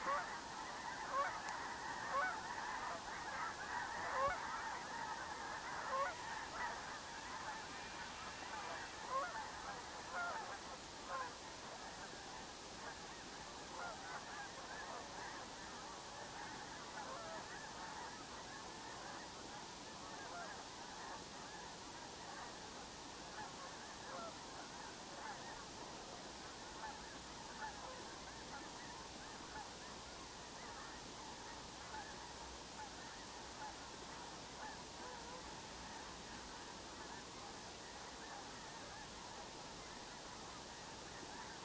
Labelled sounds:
Snow Goose (Anser caerulescens)
- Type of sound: call